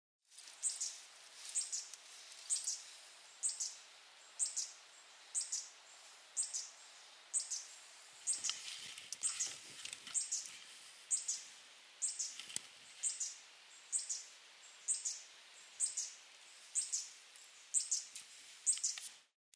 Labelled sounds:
Lesser Violetear (Colibri cyanotus)
- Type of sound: song
- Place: Santuario Historico Machu Picchu, Urubamba, Cuzco, Peru
- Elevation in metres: 2800
- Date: 2013-08-02 14:30
- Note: Bosque secundario, selva inca